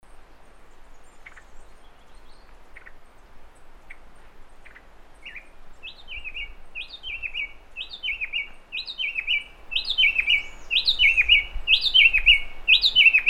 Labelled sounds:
Grey-breasted Wood Wren (Henicorhina leucophrys)
- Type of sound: call, song
- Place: SFF Iguaque, sector Carrizal, Colombia
- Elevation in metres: 2900
- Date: 2018-07-12 06:56